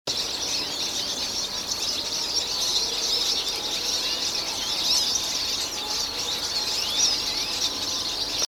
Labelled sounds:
Andean Siskin (Spinus spinescens)
- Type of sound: song
- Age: adult
- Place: La Concepcion, Cajicá, Cundinamarca, Colombia
- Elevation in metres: 2600
- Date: 2019-12-14 08:30
- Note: Bandada de individuos registrados en áreas de pastos y crecimiento secundario aves perchadas en un sauce alrededor de 150 o más individuos